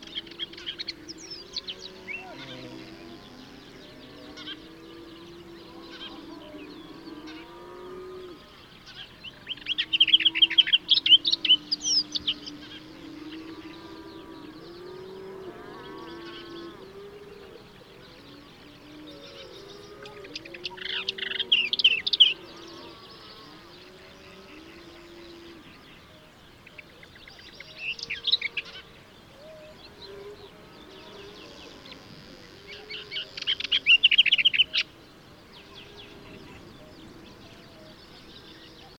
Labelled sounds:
Lesser Whitethroat (Curruca curruca)
- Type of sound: song